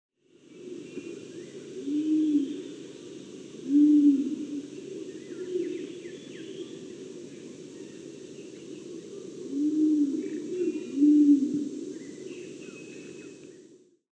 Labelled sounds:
Andaman Wood Pigeon (Columba palumboides)
- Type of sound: call
- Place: Kalatang, South Andaman County, Andaman and Nicobar Islands, India
- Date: 2017-04-24 6:45
- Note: ID certainty 50%. Possibly this species which was present. Hoot slightly shorter than Green Imperial Pigeon